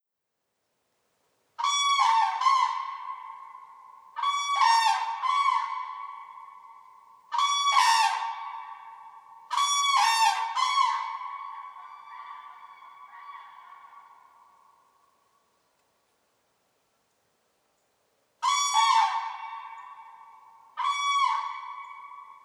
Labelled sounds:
Common Crane (Grus grus)
- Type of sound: call
- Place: Sönnerstgrundet, Umeå, Västerbottens län, Sweden
- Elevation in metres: 0
- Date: 2021-08-30 18:00